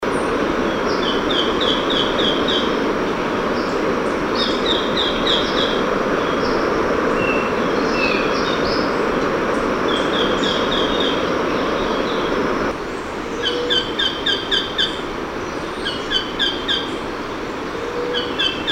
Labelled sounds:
Western Woodhaunter (Automolus virgatus)
- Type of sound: song
- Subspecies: assimilis
- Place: Santo Domingo: Loma Panecillo, Ecuador
- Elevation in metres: 700
- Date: 1991-10-16 07:35